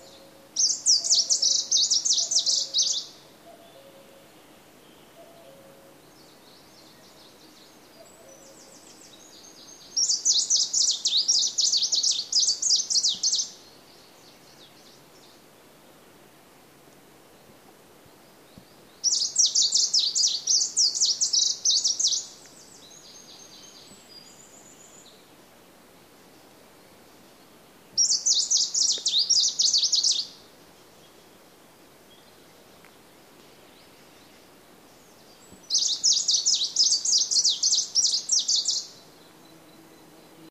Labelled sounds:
Green Warbler (Phylloscopus nitidus)
- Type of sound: song